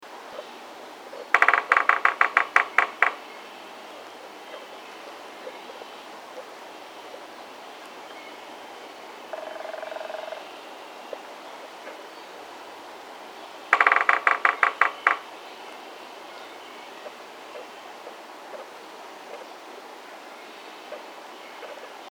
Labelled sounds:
Red-naped Sapsucker (Sphyrapicus nuchalis)
- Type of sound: drumming
- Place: Powderhorn Ski Area, Mesa Co, Colorado, United States
- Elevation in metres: 2500
- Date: 2015-04-22 13:16